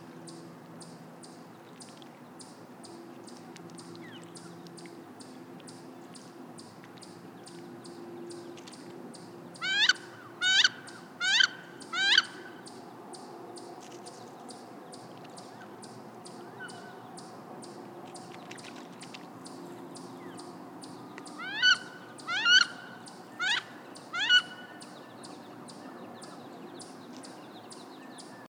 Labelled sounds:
Wood Duck (Aix sponsa)
- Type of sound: call